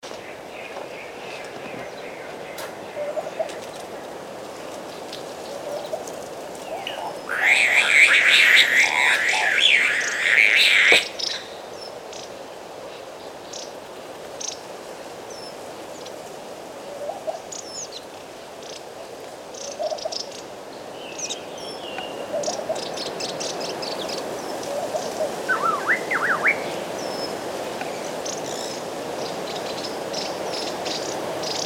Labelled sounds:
Retz's Helmetshrike (Prionops retzii)
- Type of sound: song
- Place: Hoedspruit, South Africa
- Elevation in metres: 550
- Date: 2020-03-27 13:00
- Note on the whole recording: A small flock calling amongst themselves as they move through the garden